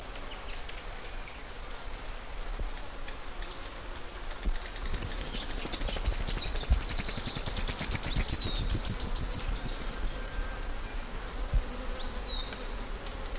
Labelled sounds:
Tepui Spinetail (Cranioleuca demissa)
- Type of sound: song
- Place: Upper escalera, Bolivar 1000 -, Venezuela
- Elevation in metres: 1400
- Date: 1994-10-20 08:15